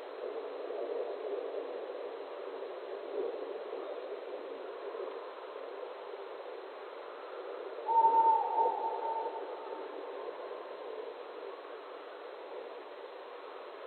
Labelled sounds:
Tawny Owl (Strix aluco)